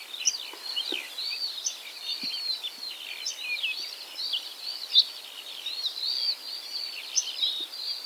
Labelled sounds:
Corn Bunting (Emberiza calandra)
- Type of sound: alarm call
- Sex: male
- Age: adult
- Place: Össby, Mörbylånga Municipality, Kalmar län, Sweden
- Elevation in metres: 10
- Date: 2020-06-30 05:10
- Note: HP 12dB/oct at 200 Hz . At 0:04 A deviant call is heard which may be a different species